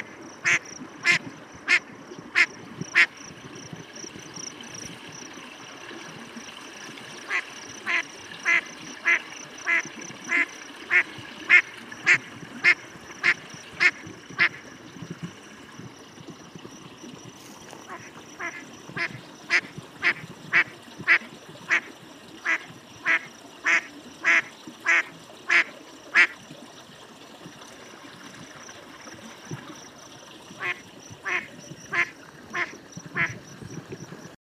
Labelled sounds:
Gadwall (Mareca strepera)
- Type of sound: call